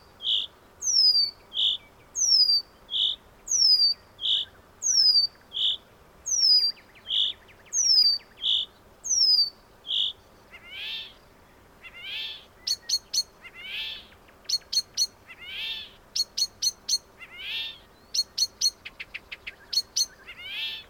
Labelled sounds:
Blyth's Reed Warbler (Acrocephalus dumetorum)
- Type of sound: song